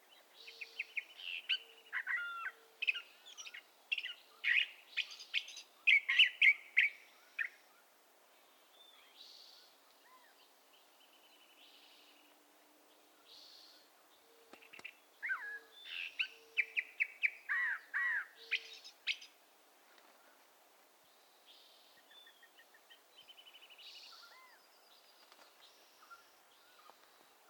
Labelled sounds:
California Thrasher (Toxostoma redivivum)
- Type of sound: song